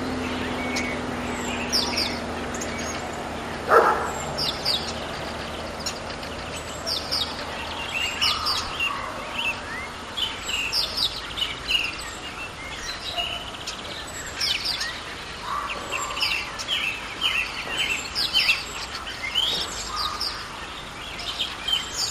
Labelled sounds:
Song Thrush (Turdus philomelos)
- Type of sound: song